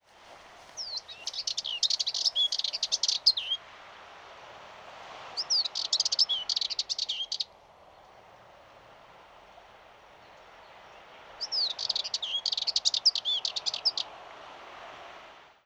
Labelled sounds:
Sardinian Warbler (Curruca melanocephala)
- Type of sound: song
- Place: Messinia (near Peroulia), Peloponnese, Peloponnisos Dytiki Ellada ke Ionio, Greece
- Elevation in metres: 40
- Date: 2019-04-01 07:00